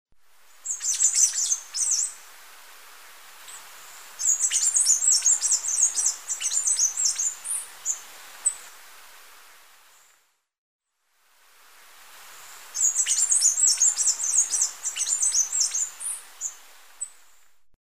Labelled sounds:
Blue-capped Tanager (Sporathraupis cyanocephala)
- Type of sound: song
- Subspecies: cyanocephala
- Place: Pichincha: Tandayapa ridge 3 km SSW Tandayapa, Ecuador
- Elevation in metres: 2200
- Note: Moore et al. 2013: Bird Sounds of Ecuador DVD Last phrase looped once